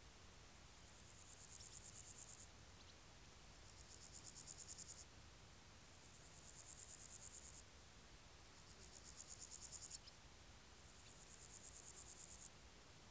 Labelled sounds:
Meadow Grasshopper (Pseudochorthippus parallelus)